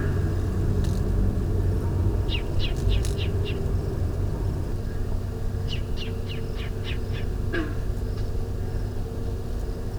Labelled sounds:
Virginia Rail (Rallus limicola)
- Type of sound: call
- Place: Township Of Cavan Monaghan (near Millbrook), Peterborough County, Ontario, Canada
- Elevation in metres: 260
- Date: 2022-06-30 22:30
- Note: Long call (grunt series) at night, probably calling from my pond (audio captured during NFC monitoring), small gap between calls editted out for brevity